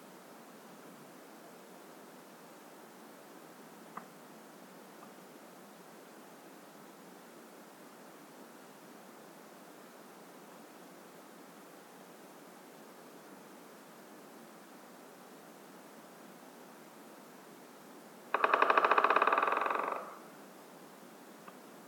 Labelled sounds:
White-backed Woodpecker (Dendrocopos leucotos)
- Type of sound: drumming